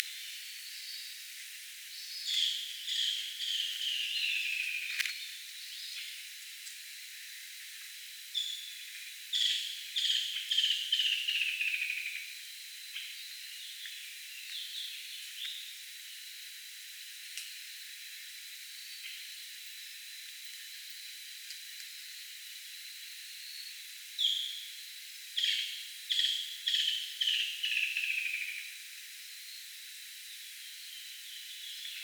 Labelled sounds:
Mangrove Kingfisher (Halcyon senegaloides)
- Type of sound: song
- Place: Pemba North, Ngezi Forest edge, Tanzania
- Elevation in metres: 35
- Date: 2021-01-17 05:52